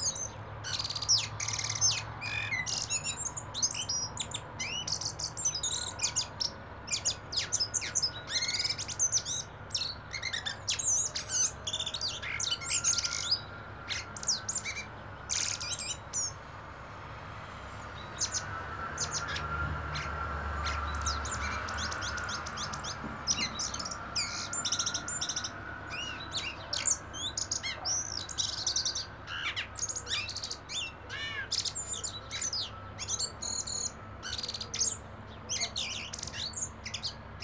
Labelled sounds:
Common Blackbird (Turdus merula)
- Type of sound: song